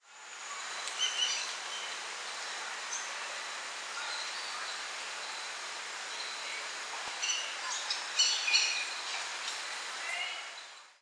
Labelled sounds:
Rufous Woodpecker (Micropternus brachyurus)
- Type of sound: flight call
- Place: BirdLife International (Asia) Office, Singapore
- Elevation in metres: 20
- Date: 2021-08-18 18:30